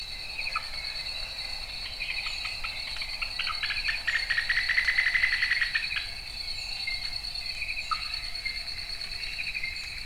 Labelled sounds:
Great Xenops (Megaxenops parnaguae)